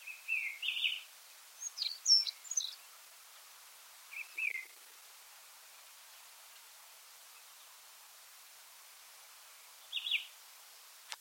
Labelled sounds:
White-throated Redstart (Phoenicurus schisticeps)
- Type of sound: song